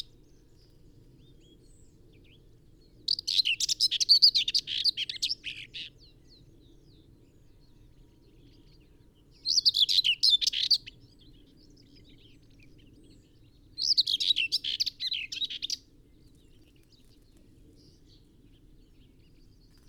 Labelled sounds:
Common Whitethroat (Curruca communis)
- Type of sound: song